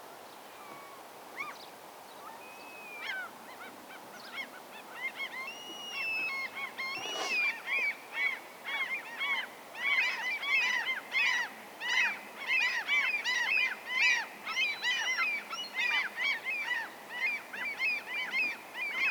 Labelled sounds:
Common Gull (Larus canus)
- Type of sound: call